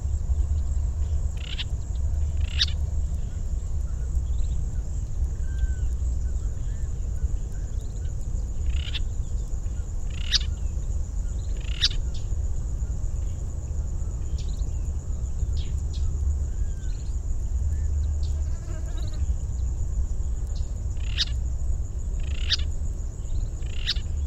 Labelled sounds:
White-throated Flycatcher (Empidonax albigularis)